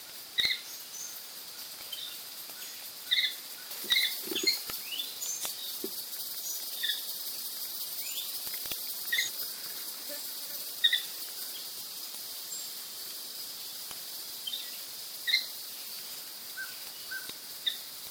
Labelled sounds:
White-bellied Tody-Tyrant (Hemitriccus griseipectus)
- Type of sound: song
- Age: adult
- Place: Sinop, Mato Grosso, Estrada Clotilde, Brazil
- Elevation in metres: 380
- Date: 2022-09-17 11:16
- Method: in the hand